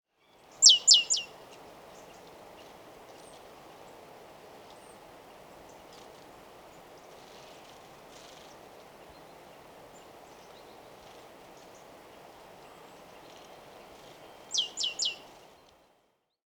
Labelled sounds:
Great Tit (Parus major)
- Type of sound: alarm call
- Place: Saint-Mamet, Haute-Garonne, Occitanie, France
- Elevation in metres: 900
- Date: 2022-12-18 09:45
- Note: High-pass filtered. sd702 + pro mini parabolic + pip mic